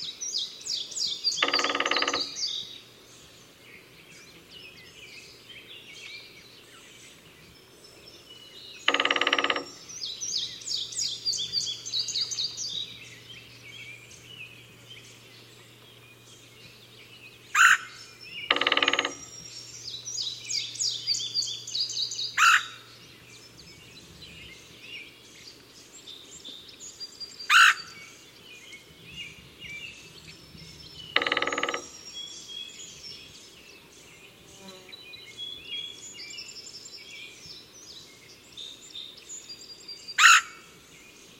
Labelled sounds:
Red-headed Woodpecker (Melanerpes erythrocephalus)
- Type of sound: call, drumming
- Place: Leeds (near Poynette), Columbia County, Wisconsin, United States
- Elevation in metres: 300
- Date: 2016-07-02 17:00